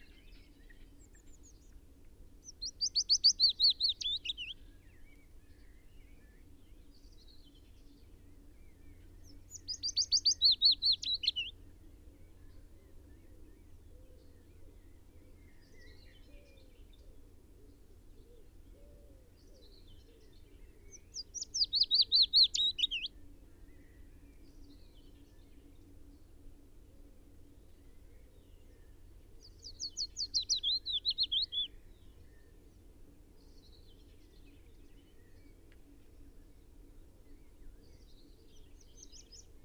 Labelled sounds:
Willow Warbler (Phylloscopus trochilus)
- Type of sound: song